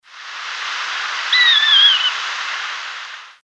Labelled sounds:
Short-tailed Hawk (Buteo brachyurus)
- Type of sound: call
- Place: PN Itatiaia-Maromba, Rio de Janeiro, Brazil
- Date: 1990-08-04